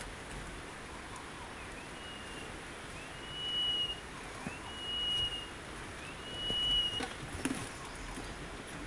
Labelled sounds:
Crossley's Vanga (Mystacornis crossleyi)
- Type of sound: song
- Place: Zahamena National Park, Moramanga District, Toamasina Province, Madagascar
- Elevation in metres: 950
- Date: 2018-10-16 14:14
- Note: Singing from perch near the ground